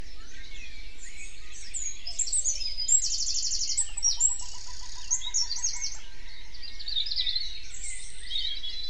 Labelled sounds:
Common Cuckoo (Cuculus canorus)
- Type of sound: call, song
- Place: Bishops Wood, near Chipnall, Shropshire/Staffordshire, England, United Kingdom
- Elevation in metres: 140
- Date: 2022-06-09 04:30